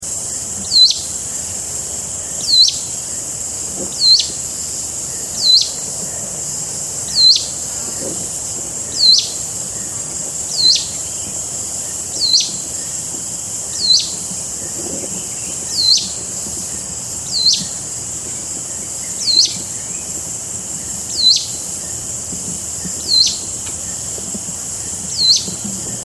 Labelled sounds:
Brown Prinia (Prinia polychroa)
- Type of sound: song
- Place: Tambon Pak Chong, Amphoe Lom Sak, Chang Wat Phetchabun, Thailand
- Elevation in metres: 950
- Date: 2015-05-07 17:30